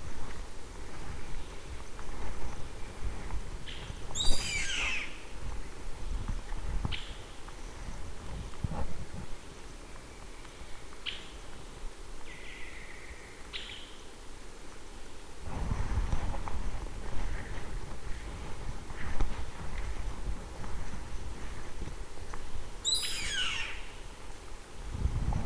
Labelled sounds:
Yellow-headed Caracara (Milvago chimachima)
- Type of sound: call